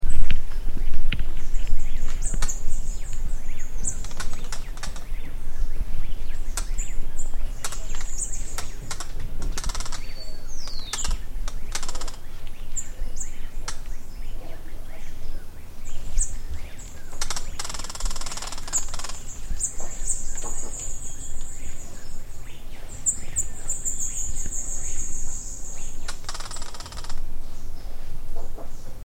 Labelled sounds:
Toucan Barbet (Semnornis ramphastinus)
- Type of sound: call
- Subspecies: ramphastinus
- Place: Bellavista, Tandayapa, Ecuador
- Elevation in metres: 2200
- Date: 2009-07-06 08:15
- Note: a pair making clucking sound